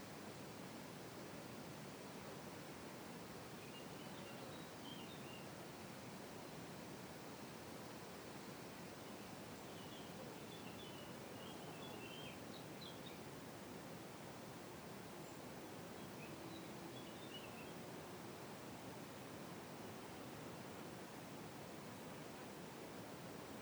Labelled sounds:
Eurasian Blackcap (Sylvia atricapilla)